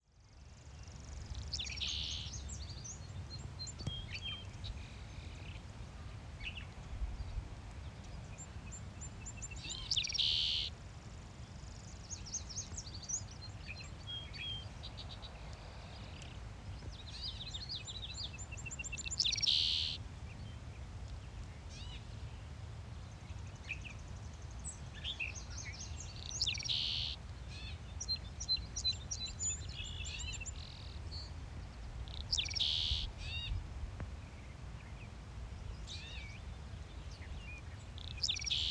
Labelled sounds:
Seaside Sparrow (Ammospiza maritima)
- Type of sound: song
- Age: adult
- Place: Cape Cod (near Barnstable), Barnstable County, Massachusetts, United States
- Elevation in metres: 0
- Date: 2020-05-23 12:00